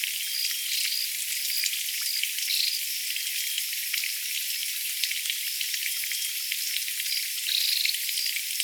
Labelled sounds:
Cinnamon Bracken Warbler (Bradypterus cinnamomeus)
- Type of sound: call
- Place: Rock wall, Chita Forest, southern Udzungwa Scarp (btw Funo and Suni camps), Tanzania
- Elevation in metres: 1348
- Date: 2019-07-09 13:29